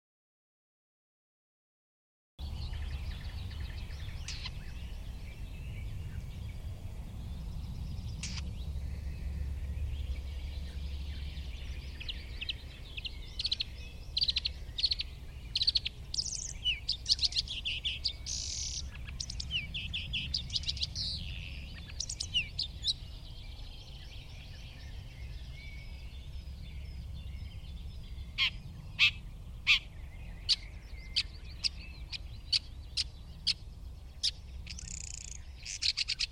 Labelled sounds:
Red-backed Shrike (Lanius collurio)